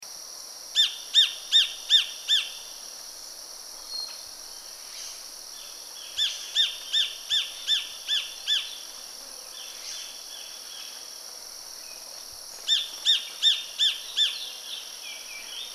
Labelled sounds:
Sacred Kingfisher (Todiramphus sanctus)
- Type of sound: song
- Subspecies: sanctus
- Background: Pachycephala orioloides (female)
- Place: c2km SW of Tiratonga, Isabel Province, Solomon Islands
- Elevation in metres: 680
- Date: 2015-09-24 08:18
- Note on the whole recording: Seemed to exhibit territorial behaviour even though not supposed to breed in the Solomon Islands